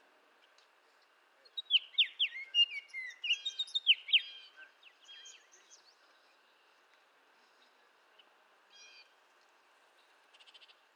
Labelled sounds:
Baltimore Oriole (Icterus galbula)